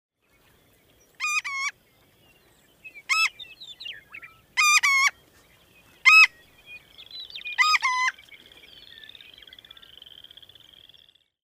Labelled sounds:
Marbled Godwit (Limosa fedoa)
- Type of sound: flight call
- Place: Fort Pierre National Grasslands, South Dakota, United States
- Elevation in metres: 600
- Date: 2015-05-26 09:06
- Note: from pair in flight grassland